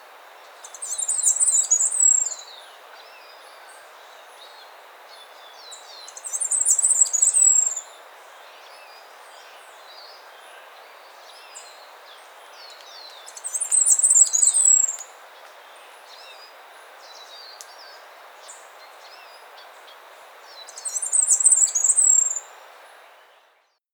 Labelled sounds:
Mountain Wren (Troglodytes solstitialis)
- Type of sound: song
- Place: Ibagué, Tolima, Colombia
- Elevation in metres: 2100
- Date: 2020-07-22 08:30
- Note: same ind. as XC578329